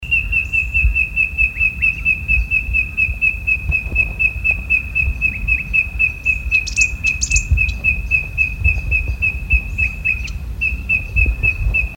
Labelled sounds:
White-throated Treecreeper (Cormobates leucophaea)
- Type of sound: call, song
- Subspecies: intermedia
- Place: Coominglah Forest, North Burnett Regional, Queensland, Australia
- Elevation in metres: 500
- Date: 1998-04-22 09:00